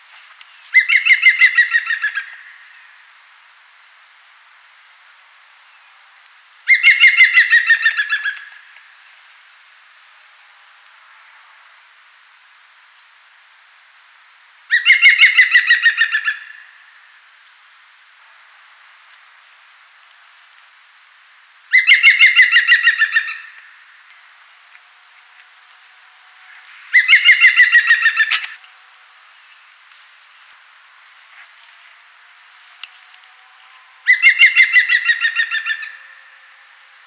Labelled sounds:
European Green Woodpecker (Picus viridis)
- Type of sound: song
- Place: Malzéville, Meurthe-et-Moselle, Grand Est, France
- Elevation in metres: 380
- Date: 2017-02-03 16:30